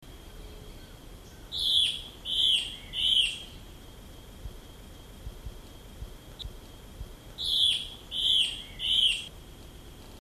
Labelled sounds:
Black-billed Scythebill (Campylorhamphus falcularius)
- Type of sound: call
- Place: Parque Estadual Mata dos Godoy, Londrina, Parana, Brazil
- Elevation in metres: 600
- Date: 2009-06-23 08:30